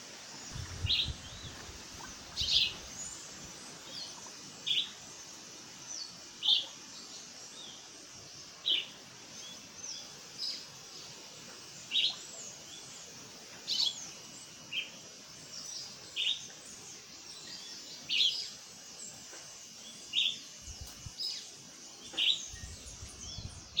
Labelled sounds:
Yellow-green Vireo (Vireo flavoviridis)
- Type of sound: song
- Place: El Valle de Antón, Coclé Province, Panama
- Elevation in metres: 600
- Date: 2021-02-14 10:48